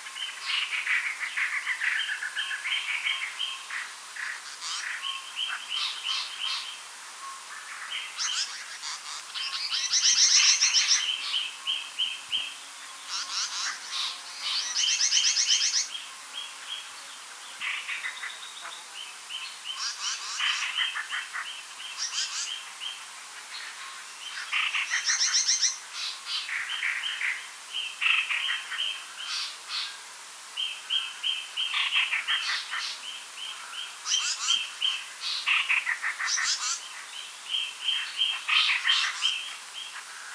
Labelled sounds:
Blue-mantled Crested Flycatcher (Trochocercus cyanomelas)
- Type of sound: call